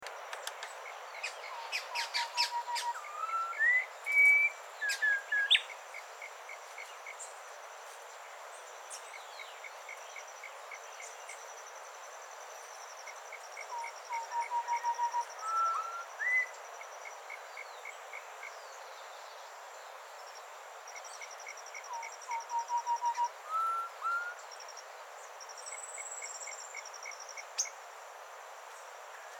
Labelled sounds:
Niceforo's Wren (Thryophilus nicefori)
- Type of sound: song
- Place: Soata (Reserva de Aves para Amazilia castaneiventris y Macroagelaius), Colombia
- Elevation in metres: 1900
- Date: 2008-02-19 15:25
- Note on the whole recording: Wow! This rec. is without playback, compare to XC 18357